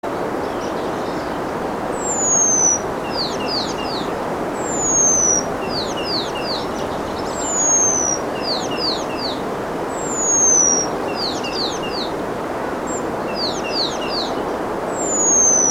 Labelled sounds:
Chinese Penduline Tit (Remiz consobrinus)
- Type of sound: song
- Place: Khasanskiy rayon, Primorskiy kray, Russian Federation
- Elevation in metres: 130
- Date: 2015-05-11 09:30